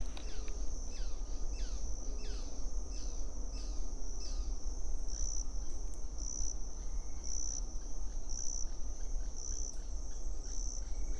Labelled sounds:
Ochre-bellied Flycatcher (Mionectes oleagineus)
- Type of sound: song
- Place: Campos de Júlio, State of Mato Grosso, Brazil
- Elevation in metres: 360
- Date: 2022-10-26 08:38